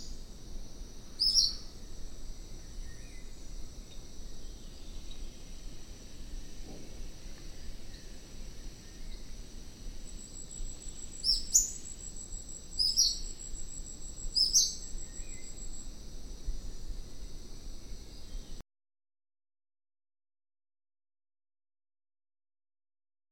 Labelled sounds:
Yellow-olive Flatbill (Tolmomyias sulphurescens)